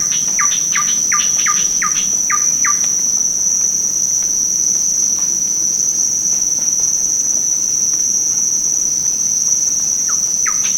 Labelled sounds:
Grey-cheeked Tit-Babbler (Mixornis flavicollis)
- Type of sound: song